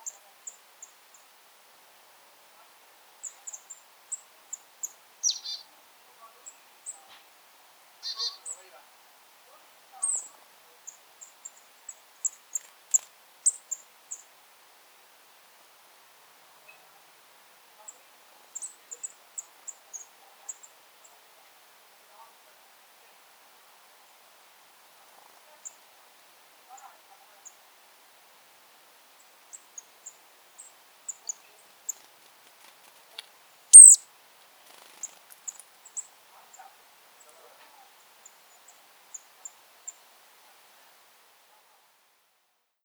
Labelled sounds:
Marsh Tit (Poecile palustris)
- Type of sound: call